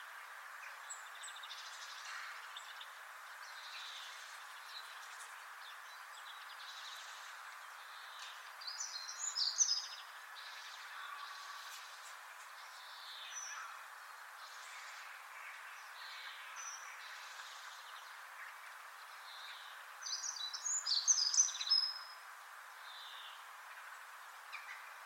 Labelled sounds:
Dunnock (Prunella modularis)
- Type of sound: song